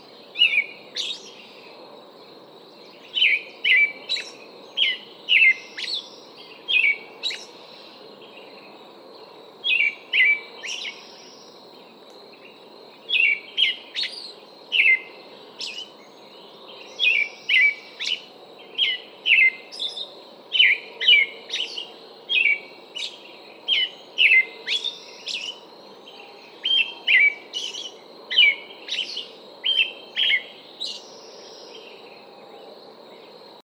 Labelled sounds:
American Robin (Turdus migratorius)
- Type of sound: song